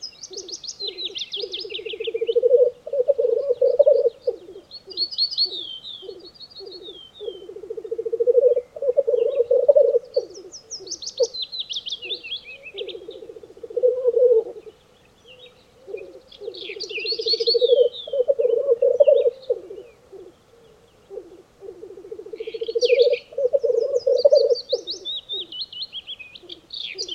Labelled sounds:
Black Grouse (Lyrurus tetrix)
- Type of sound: song